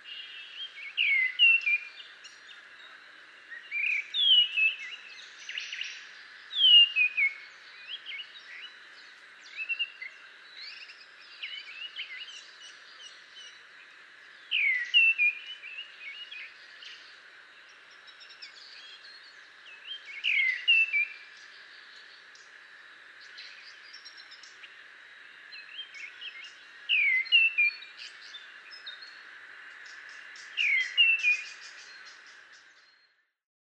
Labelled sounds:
Spotted Ground Thrush (Geokichla guttata)